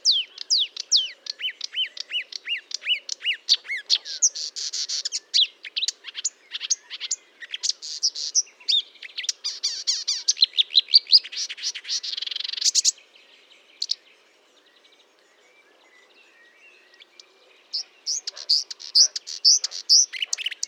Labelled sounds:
Marsh Warbler (Acrocephalus palustris)
- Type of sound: song